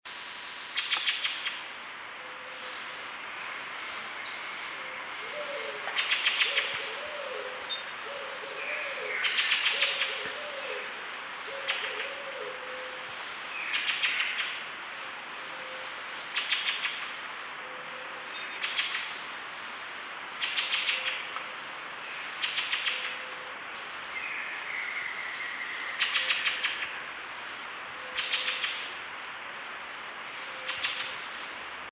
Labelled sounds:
Cocoa Thrush (Turdus fumigatus)
- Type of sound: alarm call
- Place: Igarapé do Limão, Ilha do Curuá, Arquipélago do Bailique, Macapá, Amapá, Brazil
- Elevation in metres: 30
- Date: 1996-11-14 7:50